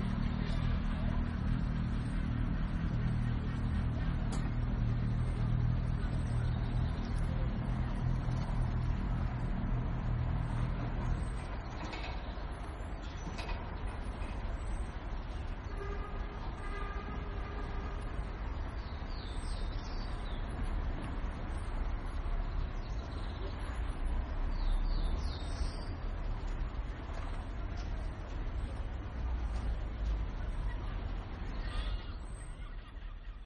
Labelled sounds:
Chilean Elaenia (Elaenia chilensis)
- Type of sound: call